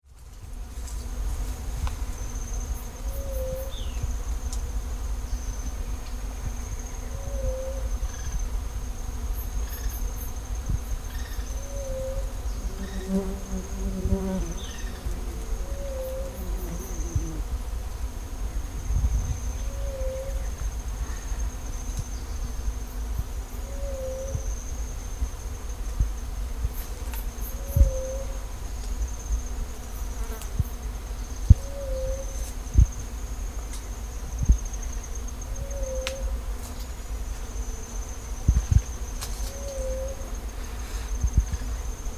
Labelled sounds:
Violaceous Quail-Dove (Geotrygon violacea)
- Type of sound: song
- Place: Fazenda Bacury, Anhembi, São Paulo, Brazil
- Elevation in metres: 550
- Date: 2012-11-20 17:00
- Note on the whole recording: Natural song of Violaceous Quail-Dove